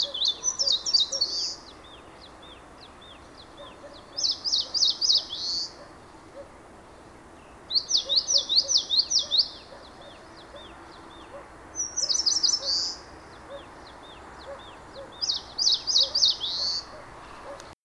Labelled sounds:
Eastern Crowned Warbler (Phylloscopus coronatus)
- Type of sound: song